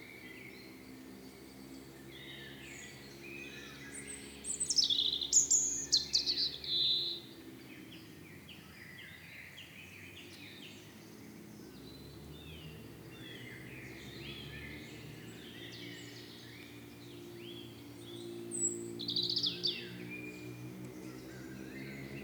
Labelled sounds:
European Robin (Erithacus rubecula)
- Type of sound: song